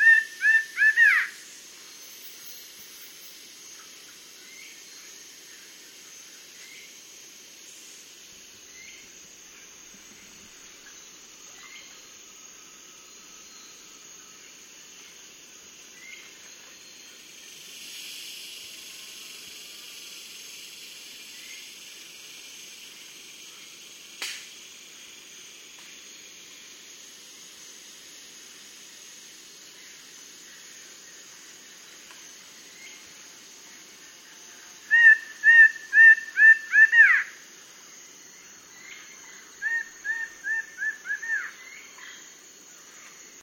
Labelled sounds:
Mouse-colored Antshrike (Thamnophilus murinus)
- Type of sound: song